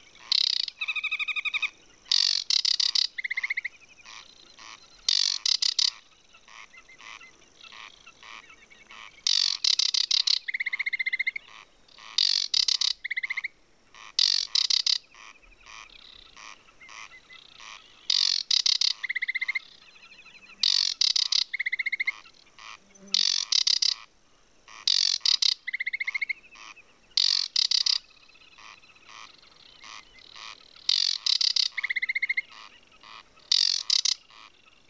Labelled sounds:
Aquatic Warbler (Acrocephalus paludicola)
- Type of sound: song